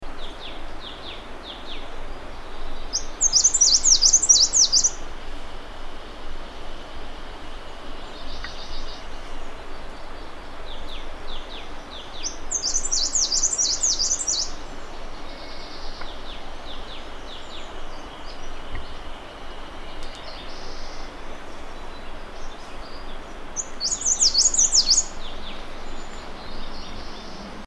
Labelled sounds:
Claudia's Leaf Warbler (Phylloscopus claudiae)
- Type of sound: song
- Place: Foping Nature Reserve, Qinling Mountains, Shaanxi, China
- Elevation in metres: 1500
- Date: 2012-05-20 15:00
- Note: Bird seen well and originally identified as Kloss's Leaf Warbler. However, its song sounds much more like Claudia's - hence the re-identification here